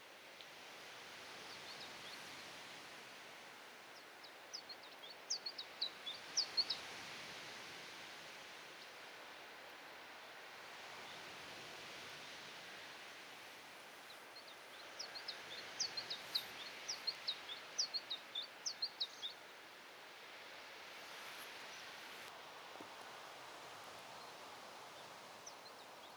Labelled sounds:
Common Chiffchaff (Phylloscopus collybita)